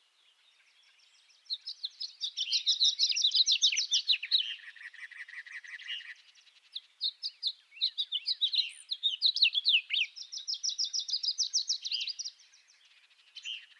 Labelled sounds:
House Finch (Haemorhous mexicanus)